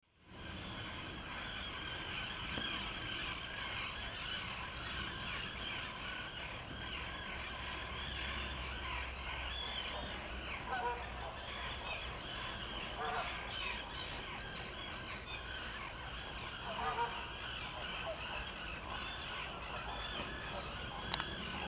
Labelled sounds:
Common Tern (Sterna hirundo)
- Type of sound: begging call, call
- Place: L'Horta de València (near València), Valencia, Comunidad Valenciana, Spain
- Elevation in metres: 0
- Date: 2019-08-04 09:30
- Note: Algunos adultos continuaban, pese a la fecha, cortejando a hembras